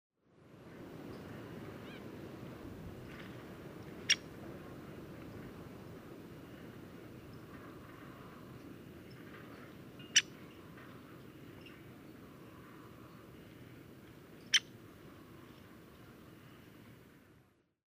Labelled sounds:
Ladder-backed Woodpecker (Dryobates scalaris)
- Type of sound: call
- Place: Sam Nail Ranch, Big Bend NP, Brewster Co, TX, United States
- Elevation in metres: 1000
- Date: 2011-06-17 13:45